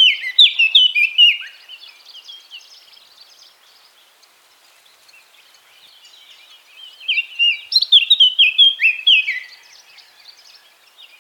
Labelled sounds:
Eurasian Blackcap (Sylvia atricapilla)
- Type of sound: song